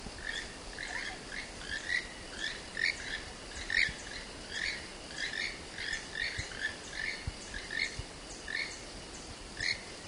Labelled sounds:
Keel-billed Toucan (Ramphastos sulfuratus)
- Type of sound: song
- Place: Reserva El Jaguar, Jinotega, Nicaragua
- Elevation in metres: 1300
- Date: 2014-02-17 17:00